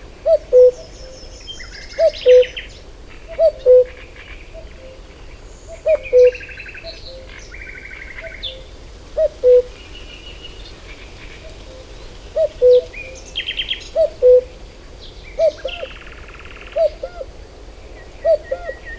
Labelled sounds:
Common Cuckoo (Cuculus canorus)